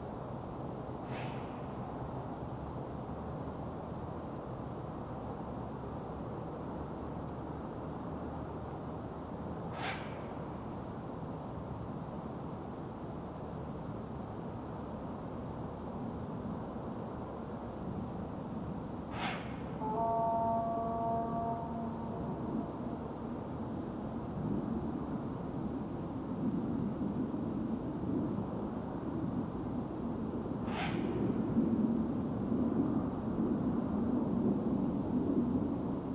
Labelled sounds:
Ural Owl (Strix uralensis)
- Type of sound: call